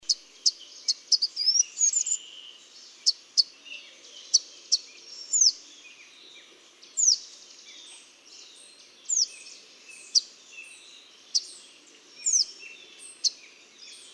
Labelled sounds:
Crimson-backed Sunbird (Leptocoma minima)
- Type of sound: call
- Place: Deshadan Mountain Resort, Munnar, Idukki County, Kerala, India
- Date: 2017-04-15 15:30